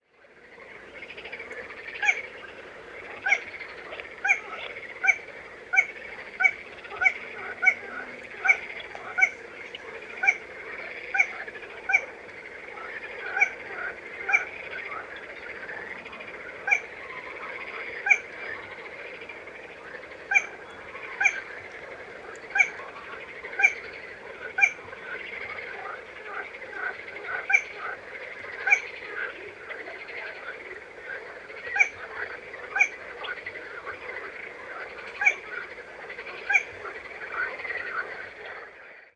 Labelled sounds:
Little Crake (Zapornia parva)
- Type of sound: song
- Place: Feuchtgebiet N Frose, Salzlandkreis, Sachsen-Anhalt, Germany
- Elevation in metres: 110
- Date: 2018-05-27 21:00